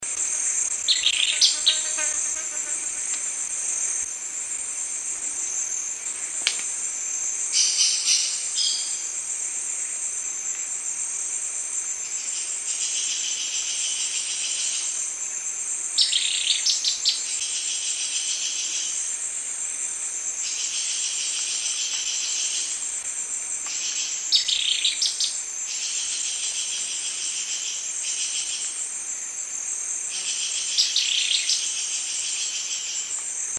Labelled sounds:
Golden-headed Manakin (Ceratopipra erythrocephala)
- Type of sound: song
- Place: Manaus. Road off BR174 at km 41, Brazil
- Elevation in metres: 100
- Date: 1998-12-15 08:18